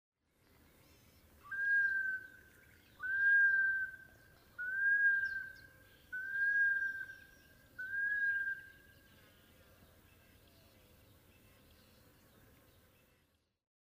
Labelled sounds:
Grey Hawk (Buteo plagiatus)
- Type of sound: call
- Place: Florida Canyon, Pima, Arizona, United States
- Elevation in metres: 1400
- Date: 2015-05-05 06:09